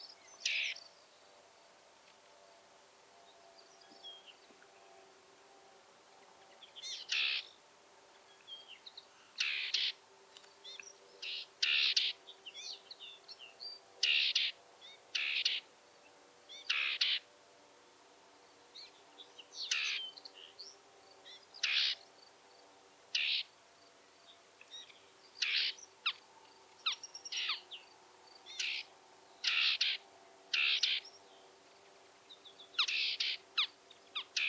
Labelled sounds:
Dartford Warbler (Curruca undata)